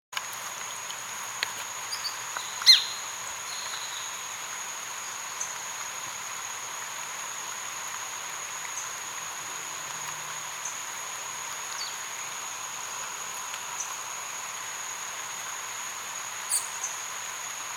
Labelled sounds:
Grey-capped Flycatcher (Myiozetetes granadensis)
- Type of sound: call
- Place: Hotel Villa Lapas, Tárcoles, Puntarenas, Costa Rica
- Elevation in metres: 50
- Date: 2020-12-10 14:30
- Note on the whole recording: About 5m away in hotel grounds on forest edge